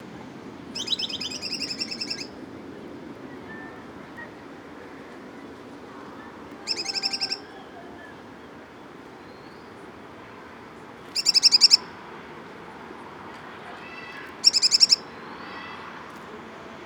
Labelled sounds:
Fork-tailed Sunbird (Aethopyga christinae)
- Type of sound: call, song
- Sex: male
- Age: adult
- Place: 金門縣林務所金門植物園, Taiwan
- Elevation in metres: 70
- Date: 2020-12-27 14:15